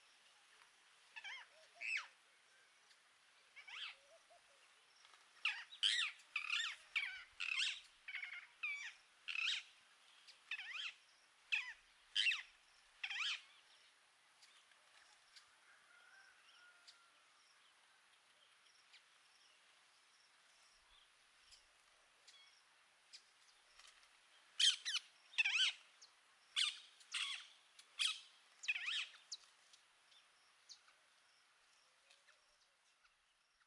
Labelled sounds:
Rose-ringed Parakeet (Psittacula krameri)